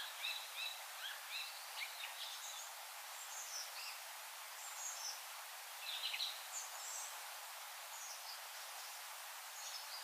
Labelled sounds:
Song Thrush (Turdus philomelos)